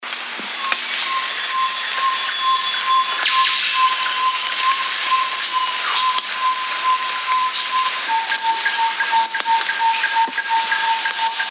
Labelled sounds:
Piping Bellbird (Ornorectes cristatus)
- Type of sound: song
- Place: Varirata National Park, National Capital District, Papua New Guinea
- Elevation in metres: 850
- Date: 1990-07-07 07:00